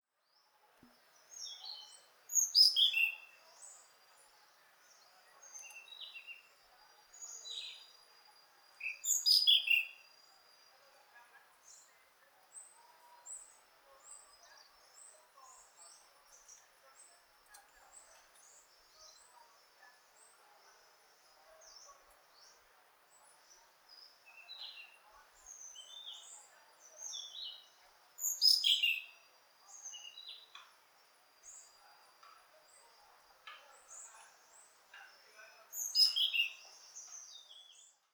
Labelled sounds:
Hainan Blue Flycatcher (Cyornis hainanus)
- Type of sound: song
- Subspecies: hainanus
- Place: Angkor Wat, Siem Reap, Cambodia
- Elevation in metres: 20
- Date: 2023-12-27 11:00